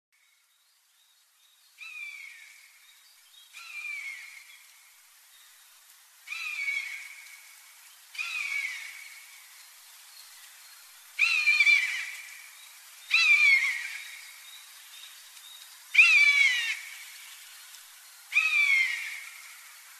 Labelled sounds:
Common Buzzard (Buteo buteo)
- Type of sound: flight call
- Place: Berlare, East Flanders, Flemish Region, Belgium
- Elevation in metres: 0
- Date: 2011-03-11 15:30
- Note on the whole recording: Locatie: Overmere, Nieuwdonkbossen, gemengd loofbos / pinusbos